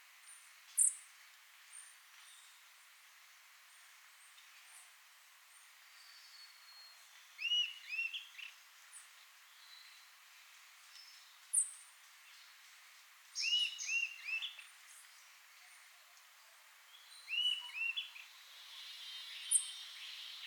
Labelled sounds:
Yungas Tyrannulet (Phyllomyias weedeni)